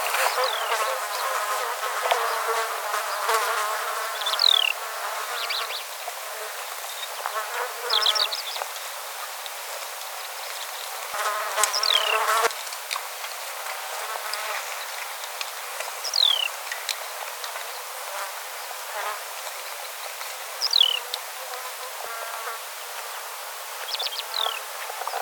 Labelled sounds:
Eurasian Skylark (Alauda arvensis)
- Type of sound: flight call
- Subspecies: kiborti
- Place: Sumiin Khooloï, Khalkhgol, Dornod, Mongolia
- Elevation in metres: 900
- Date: 2019-07-19 12:00